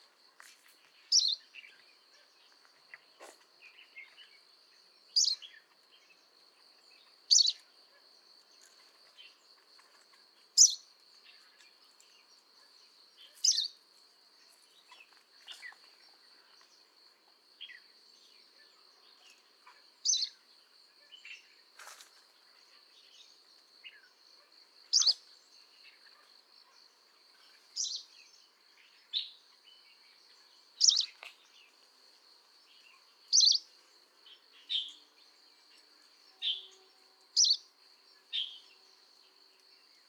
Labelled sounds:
Two-barred Warbler (Phylloscopus plumbeitarsus)
- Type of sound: call
- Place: Tai Mei Tuk Catchment, Tai Po, New Territories, China
- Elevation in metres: 70
- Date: 2021-11-16 08:00
- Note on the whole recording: Disturbed evergreen broadleaf secondary forest. Normalised, 7dB NR, 12dB HP 1kHz